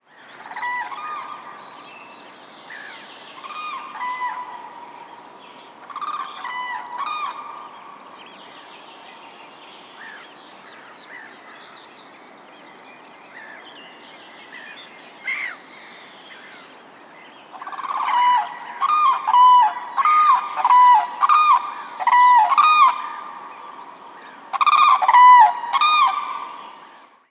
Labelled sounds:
Common Crane (Grus grus)
- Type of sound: flight call
- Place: Östersundom, Helsinki, Uusimaa, Finland
- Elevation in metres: 0
- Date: 2021-04-22 08:10